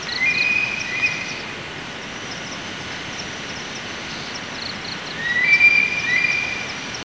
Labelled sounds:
Changeable Hawk-Eagle (Nisaetus cirrhatus)
- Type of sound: flight call
- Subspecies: limnaeetus
- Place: Kangayan, Kabupaten Sumenep, Jawa Timur, Indonesia
- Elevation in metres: 110
- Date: 2007-08-27 10:00